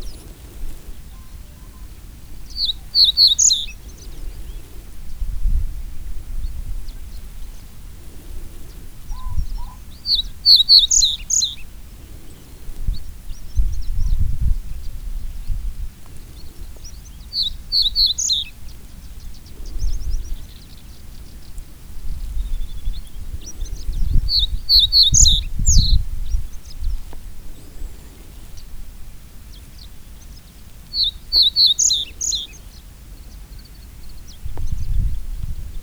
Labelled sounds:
Common Reed Bunting (Emberiza schoeniclus)
- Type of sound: song